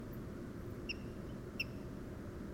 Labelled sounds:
Water Rail (Rallus aquaticus)
- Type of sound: nocturnal flight call
- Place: Saint-Junien, Haute-Vienne, Nouvelle-Aquitaine, France
- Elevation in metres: 220
- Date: 2021-09-22 22:11